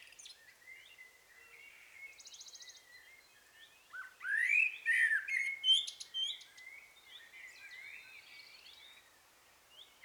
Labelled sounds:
Common Blackbird (Turdus merula)
- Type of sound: song